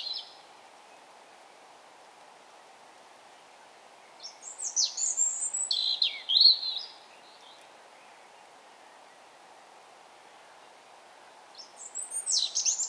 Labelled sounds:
European Robin (Erithacus rubecula)
- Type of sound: song